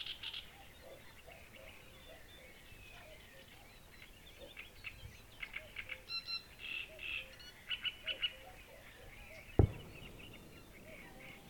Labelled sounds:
Great Reed Warbler (Acrocephalus arundinaceus)
- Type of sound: song